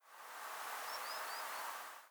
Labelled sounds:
Common Sandpiper (Actitis hypoleucos)
- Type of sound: flight call
- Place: Monument A Georges Brugmann (near Jette), Bruxelles, Belgium
- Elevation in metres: 40
- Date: 2018-09-14 01:28